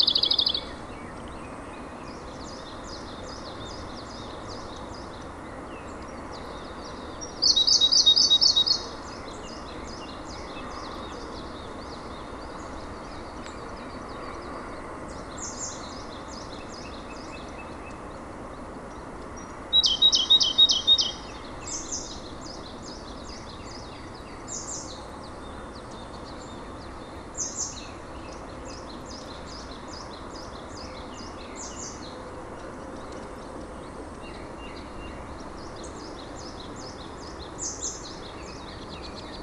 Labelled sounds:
Siberian Blue Robin (Larvivora cyane)
- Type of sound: song